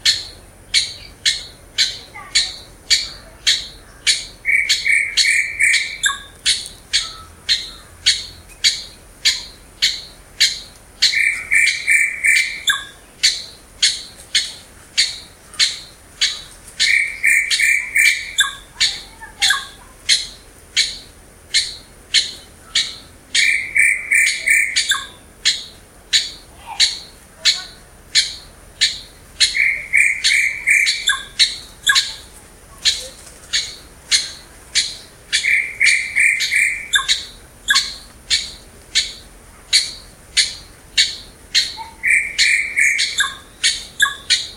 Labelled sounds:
Greater Racket-tailed Drongo (Dicrurus paradiseus)